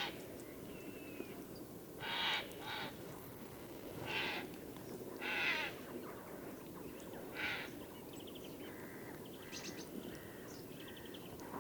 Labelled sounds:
Eurasian Jay (Garrulus glandarius)
- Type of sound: song